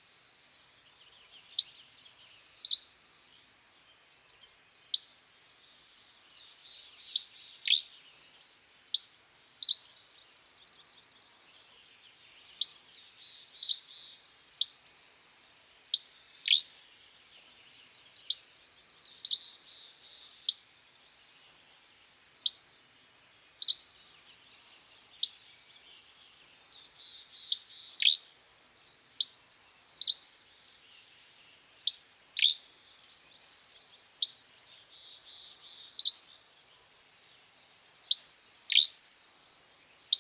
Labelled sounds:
American Dusky Flycatcher (Empidonax oberholseri)
- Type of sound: song